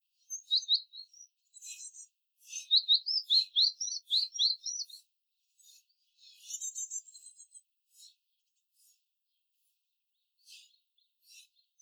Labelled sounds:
Cinereous Tit (Parus cinereus)
- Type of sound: call, song
- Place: Leh, India
- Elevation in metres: 3400
- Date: 2014-07-02 14:30